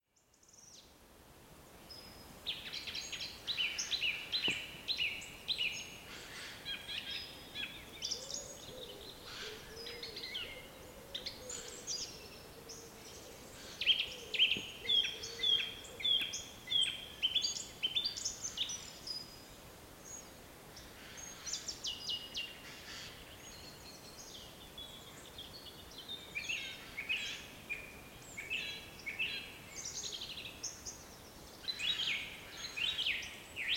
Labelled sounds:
Song Thrush (Turdus philomelos)
- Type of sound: song
- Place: Naturpark Stromberg-Heuchelberg, Baden-Württemberg, Germany
- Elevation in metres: 340
- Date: 2017-03-14 17:06